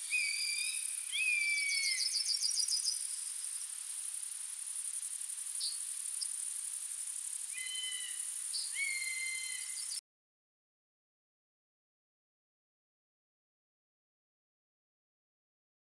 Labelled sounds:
Common Buzzard (Buteo buteo)